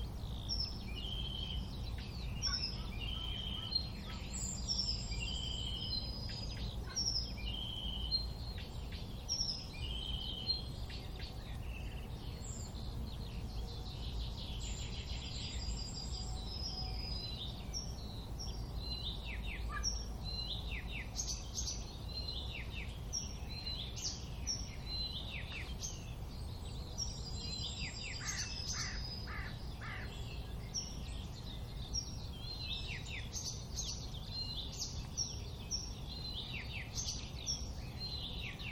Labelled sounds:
Blyth's Reed Warbler (Acrocephalus dumetorum)
- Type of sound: song